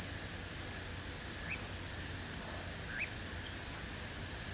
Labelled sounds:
European Nightjar (Caprimulgus europaeus)
- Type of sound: nocturnal flight call
- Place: Kekerdom, Ubbergen, Gelderland, Netherlands
- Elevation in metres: 10
- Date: 2020-06-19 01:31